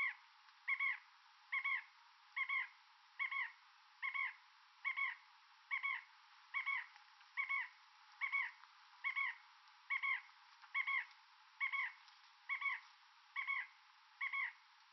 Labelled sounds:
Unicolored Tapaculo (Scytalopus unicolor)
- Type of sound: song